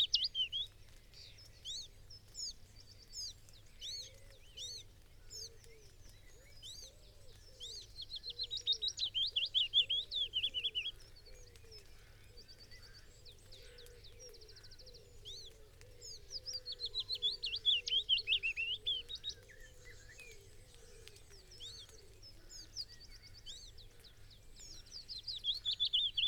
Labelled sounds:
Willow Warbler (Phylloscopus trochilus)